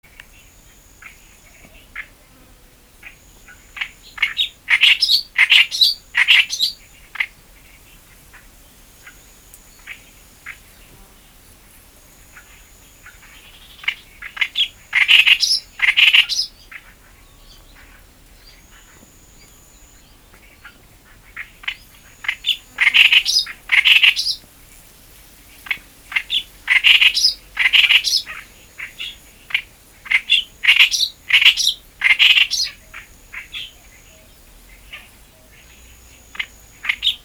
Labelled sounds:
Clamorous Reed Warbler (Acrocephalus stentoreus)
- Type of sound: song
- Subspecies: brunnescens
- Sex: male
- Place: Kogon, Kagan District, Bukhara Province, Uzbekistan
- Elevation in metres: 240
- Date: 2014-05-07 15:30